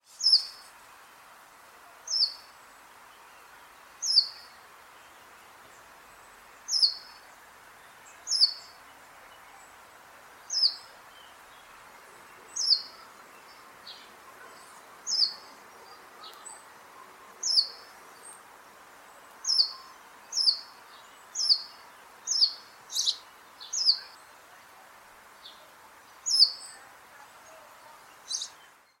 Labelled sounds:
House Sparrow (Passer domesticus)
- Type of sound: begging call
- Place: Miradouro do Vale do Cávado, Braga, Portugal
- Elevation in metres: 180
- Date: 2023-07-06 11:41